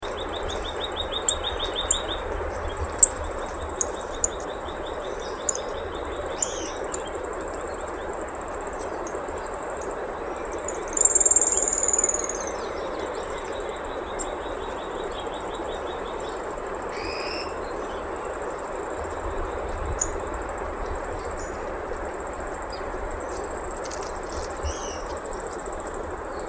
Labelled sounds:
Olivaceous Piculet (Picumnus olivaceus)
- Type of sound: call, song
- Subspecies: olivaceus
- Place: Finca Los Cactos, Tocaima, Cundinamarca, Colombia
- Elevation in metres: 380
- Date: 2022-04-24 10:47
- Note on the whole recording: Family flock of approx 5 birds, mostly short calls while feeding, but also one song phrase